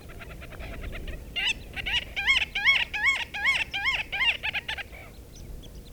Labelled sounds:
Marbled Godwit (Limosa fedoa)
- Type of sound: call
- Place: Topolobampo, Ahome, Sinaloa, Mexico
- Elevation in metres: 40
- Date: 2020-03-04 08:00
- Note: PARÁBOLA MA1Len 13 en Tascam DR-40x